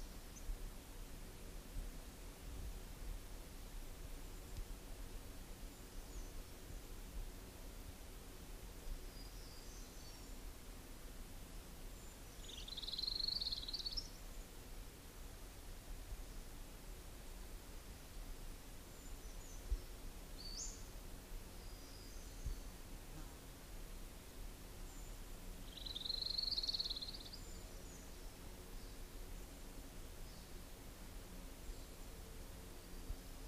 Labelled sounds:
Orange-crowned Warbler (Leiothlypis celata)
- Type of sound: song